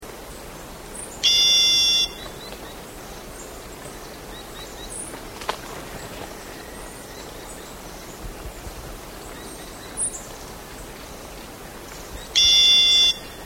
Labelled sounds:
White-eared Solitaire (Entomodestes leucotis)
- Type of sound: song
- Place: Corani low, Cochabamba, Bolivia
- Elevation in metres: 2500
- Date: 1992-08-27 17:45
- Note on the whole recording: Calls were uttered by a singing bird, between the songs. After a shower, the dripping can still be heard. The bird was perched on top of a tree, in full view